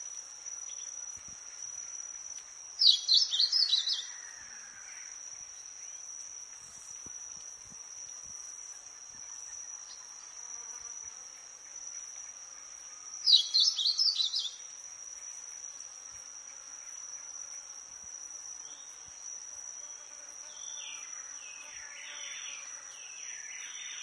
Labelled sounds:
Blackish-blue Seedeater (Amaurospiza moesta)
- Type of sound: song